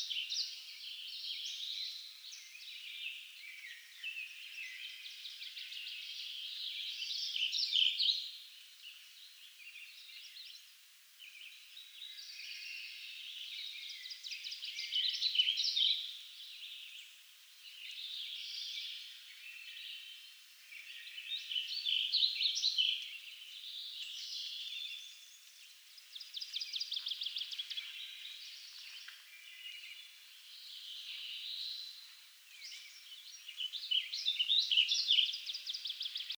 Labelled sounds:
Warbling Vireo (Vireo gilvus)
- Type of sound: song